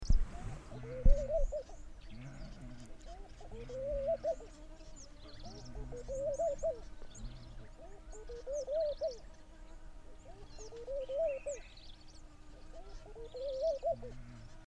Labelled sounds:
Laughing Dove (Spilopelia senegalensis)
- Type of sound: call, song
- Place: Niwadji, Extreme North, Cameroon
- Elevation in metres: 300
- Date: 1997-11-20 06:00